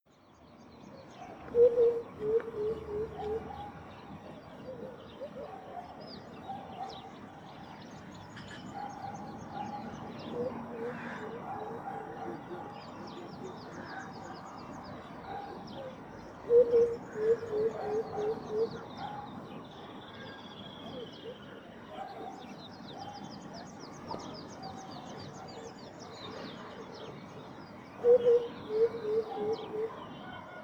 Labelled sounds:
Senegal Coucal (Centropus senegalensis)
- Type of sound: song
- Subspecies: senegalensis
- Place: Quartier Hippodrome, Yaoundé, Cameroon
- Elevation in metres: 750
- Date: 2014-08-28 07:00
- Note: Two birds singing to one another, in swampy area in town